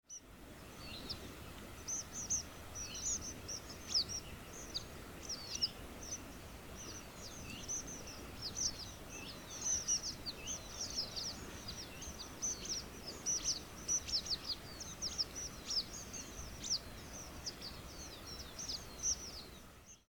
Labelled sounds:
Western Yellow Wagtail (Motacilla flava)
- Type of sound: flight call
- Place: Helsinki, Santahamina, Finland
- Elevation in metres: 10
- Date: 2022-08-19 06:27
- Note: Good migration morning